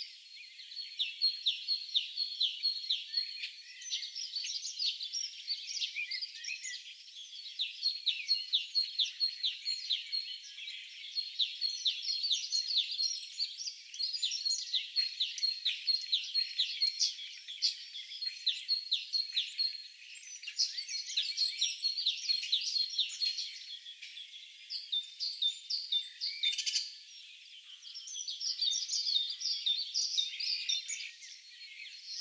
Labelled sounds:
Great Tit (Parus major)
- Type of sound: song